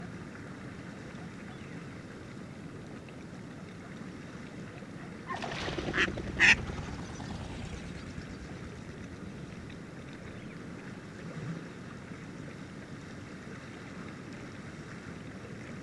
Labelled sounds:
Mallard (Anas platyrhynchos)
- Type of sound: nocturnal flight call
- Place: Ballyvoge, Cork, County Cork, Ireland
- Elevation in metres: 50
- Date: 2022-02-13 02:30